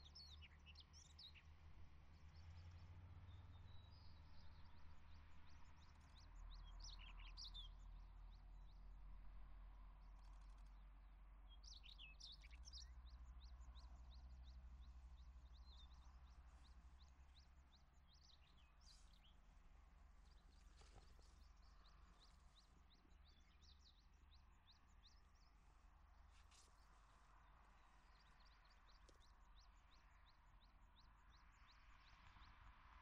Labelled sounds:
Siberian Rubythroat (Calliope calliope)
- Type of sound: song